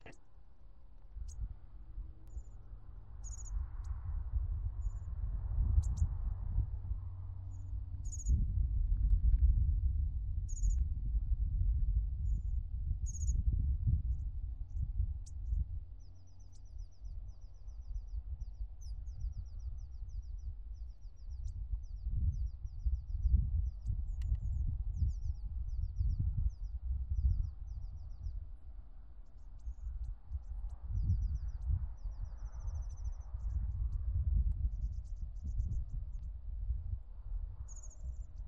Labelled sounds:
American Bushtit (Psaltriparus minimus)
- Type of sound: call, song
- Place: Collegiate Peak Overlook, Chaffee County, Colorado, United States
- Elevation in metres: 2500
- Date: 2016-04-07 14:05
- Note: These two Bushtits were moving about in a Juniper tree about 15 feet away